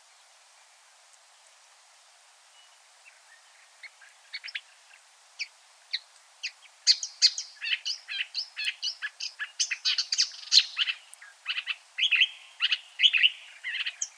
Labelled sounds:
Marsh Warbler (Acrocephalus palustris)
- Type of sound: song